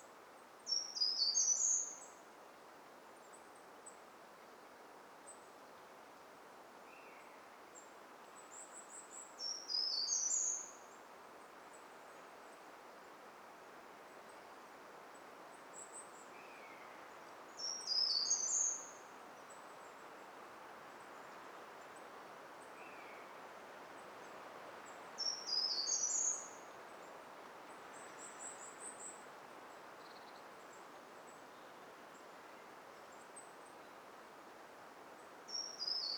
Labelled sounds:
Short-toed Treecreeper (Certhia brachydactyla)
- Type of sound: song